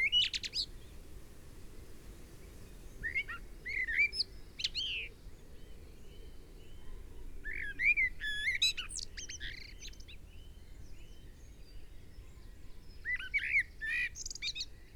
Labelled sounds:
Common Blackbird (Turdus merula)
- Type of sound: song